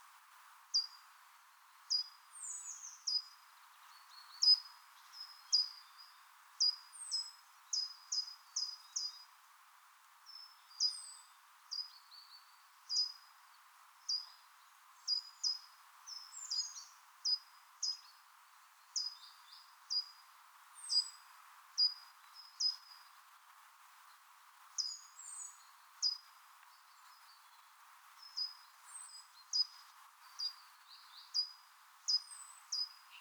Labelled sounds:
Short-toed Treecreeper (Certhia brachydactyla)
- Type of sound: call
- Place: Driebergen-Rijsenburg, Utrechtse Heuvelrug, Utrecht, Netherlands
- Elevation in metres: 20
- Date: 2014-02-19 13:19